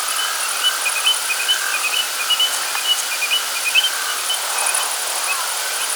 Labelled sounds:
Eurasian Stone-curlew (Burhinus oedicnemus)
- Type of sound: call, flight call
- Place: Tudela (near Ablitas), Navarra, Navarra, Spain
- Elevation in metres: 380
- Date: 2018-07-03 07:00